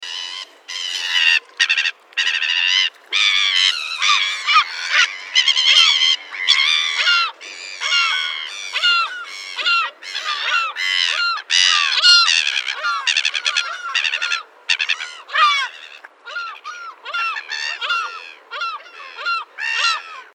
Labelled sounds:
Brown-hooded Gull (Chroicocephalus maculipennis)
- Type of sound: call
- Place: Estero Caulin, Chiloe Island, X Region, Chile
- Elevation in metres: 0
- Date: 2010-02-07 09:10
- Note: calls from a pair of adult birds in alternate plumage mobbing a pair of Kelp Gulls. Some clipping in this cut due to the gain being set too high